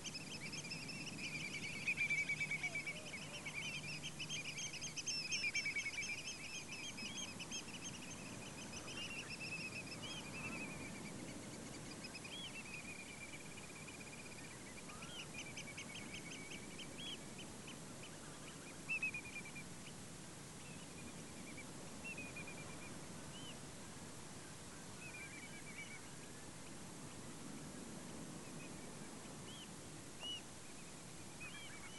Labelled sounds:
Eurasian Whimbrel (Numenius phaeopus)
- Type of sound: nocturnal flight call